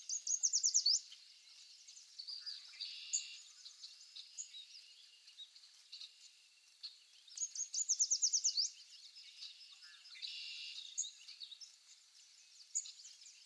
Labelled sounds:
American Yellow Warbler (Setophaga aestiva)